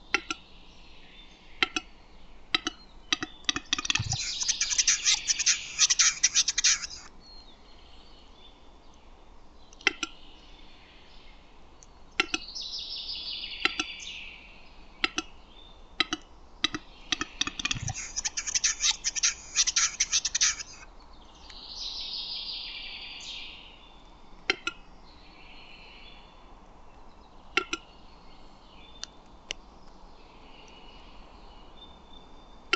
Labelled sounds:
Western Capercaillie (Tetrao urogallus)